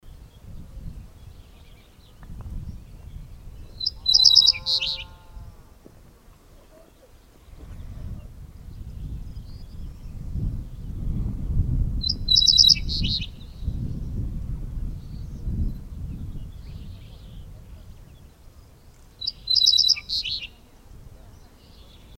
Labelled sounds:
Cinereous Bunting (Emberiza cineracea)
- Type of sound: song
- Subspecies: semenowi
- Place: Eskiköy Köyü, Sincik, Adıyaman, Turkey
- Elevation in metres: 1200
- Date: 2011-05-18 12:00